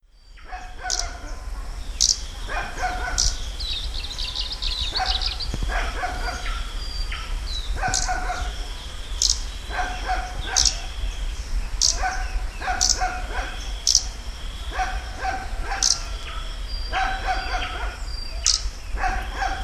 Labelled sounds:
Kamchatka Leaf Warbler (Phylloscopus examinandus)
- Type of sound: call, song
- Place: Nggaha Oriangu, Kabupaten Sumba Timur, Nusa Tenggara Timur, Indonesia
- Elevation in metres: 650
- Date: 2016-04-19 13:00